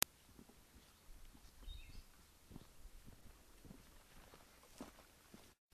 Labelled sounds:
Andean Solitaire (Myadestes ralloides)
- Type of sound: song
- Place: El Talisman, San Vicente, Yariguies, Santander, Colombia
- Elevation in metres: 2000